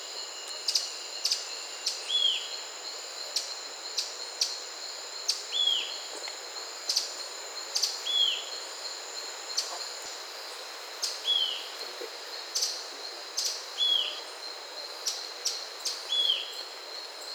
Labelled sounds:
Black-throated Antbird (Myrmophylax atrothorax)
- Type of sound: call
- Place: Tumupasa, Iturralde, Departamento de La Paz, Bolivia
- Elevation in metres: 500
- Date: 2017-11-08 08:30
- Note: I assume this is an antbird/-wren. Not sure whether the ticks and whistles belong to the same bird. I think so. High pass 350 Hz. Missed first secs. ID Dan Lane